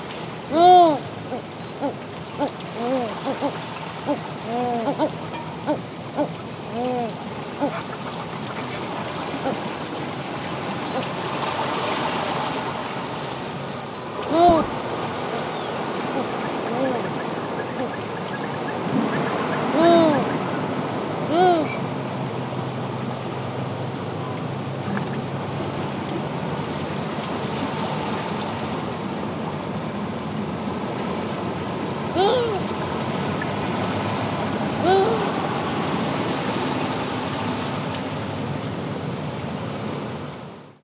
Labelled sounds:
Pacific Gull (Larus pacificus)
- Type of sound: call
- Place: Tinderbox Marine Reserve, Tasmania, Australia
- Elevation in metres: 10
- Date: 2017-08-21 16:45
- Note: Soft calls made by adult pair